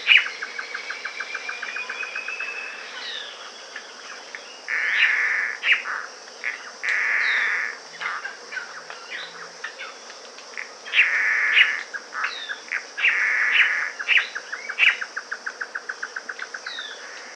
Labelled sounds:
Mato Grosso Antbird (Cercomacra melanaria)